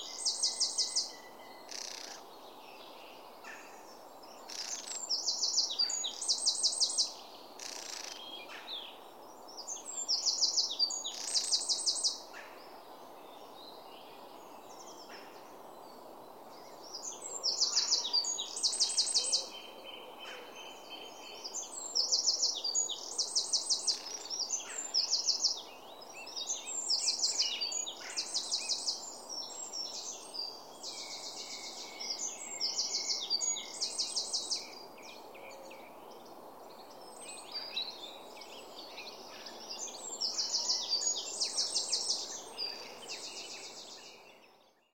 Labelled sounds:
Mistle Thrush (Turdus viscivorus)
- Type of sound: call